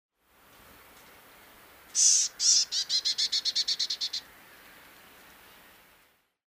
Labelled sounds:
Black-tailed Gnatcatcher (Polioptila melanura)
- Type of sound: call
- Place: Salton Sea NWR headquarters, California, United States
- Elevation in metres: -70
- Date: 2017-02-03 14:05